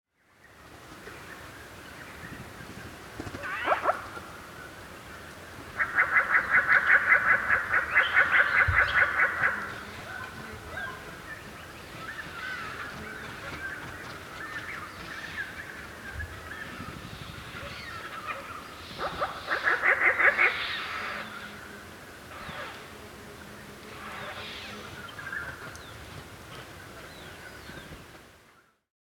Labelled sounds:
Grey-crowned Babbler (Pomatostomus temporalis)
- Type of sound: call
- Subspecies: temporalis
- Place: The Pilliga, New South Wales, Australia
- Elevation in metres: 320
- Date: 2020-06-28 16:30